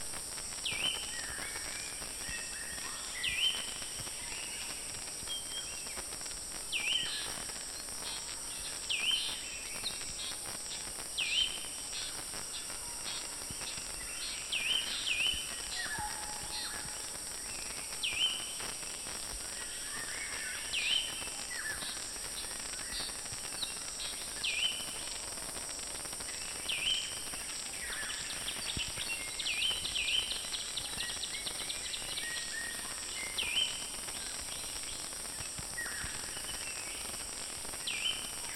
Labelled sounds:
Burmese Nuthatch (Sitta neglecta)
- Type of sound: call
- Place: Mae Ping National Park (Thung Kik), Li District, Lamphun, Thailand
- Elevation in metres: 550
- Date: 2014-03-09 08:00
- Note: One in old trees next to Thung Kik Road, in level, recently burned deciduous forest